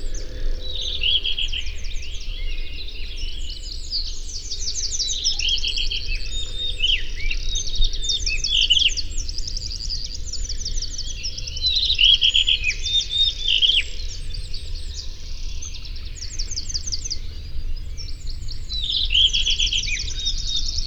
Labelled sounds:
Blue Rock Thrush (Monticola solitarius)
- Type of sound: song